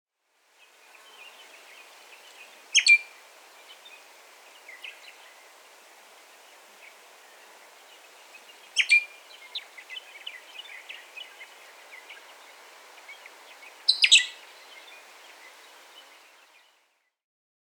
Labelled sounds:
Crescent Honeyeater (Phylidonyris pyrrhopterus)
- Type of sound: song
- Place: Cradle Mountain, Kentish Council, Tasmania, Australia
- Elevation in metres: 900
- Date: 2020-11-26 16:30